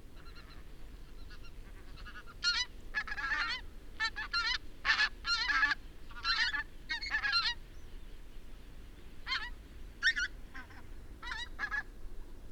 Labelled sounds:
Pink-footed Goose (Anser brachyrhynchus)